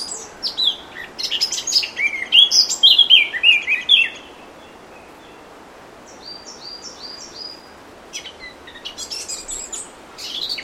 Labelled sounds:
Eurasian Blackcap (Sylvia atricapilla)
- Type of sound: song